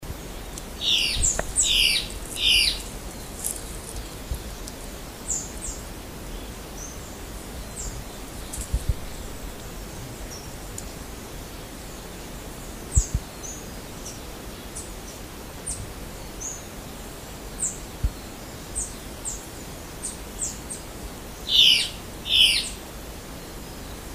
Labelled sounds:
Black-billed Scythebill (Campylorhamphus falcularius)
- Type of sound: alarm call
- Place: Taquaril - Petrópolis - RJ, Brazil
- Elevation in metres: 1100
- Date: 2007-10-28 08:50